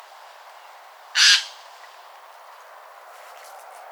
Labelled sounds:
Eurasian Jay (Garrulus glandarius)
- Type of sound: alarm call, flight call
- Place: Orbetello, Provincia di Grosseto, Toscana, Italy
- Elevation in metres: 10
- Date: 2013-01-31 15:00